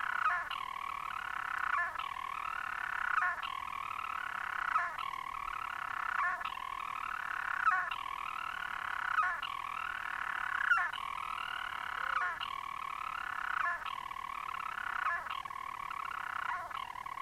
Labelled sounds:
European Storm Petrel (Hydrobates pelagicus)
- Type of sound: song